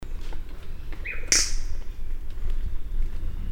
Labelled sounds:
Pin-tailed Manakin (Ilicura militaris)
- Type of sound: wing snap
- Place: Parque Estadual Intervales. Barra Grande, Brazil
- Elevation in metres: 900
- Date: 2004-04-06 08:00